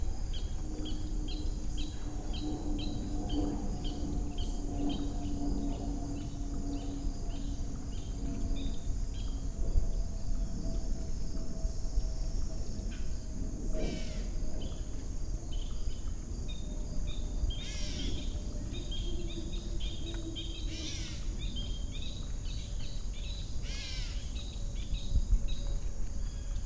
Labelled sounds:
Spring Peeper (Pseudacris crucifer)
- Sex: male
- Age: adult
- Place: Brinton Brook Sanctuary, Croton, New York, United States
- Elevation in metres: 20
- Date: 2016-09-18 18:00
- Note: Fall calls from a few individuals